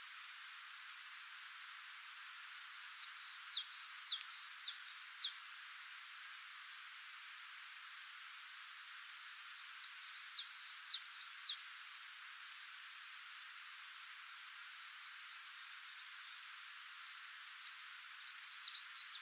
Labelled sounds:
Goldcrest (Regulus regulus)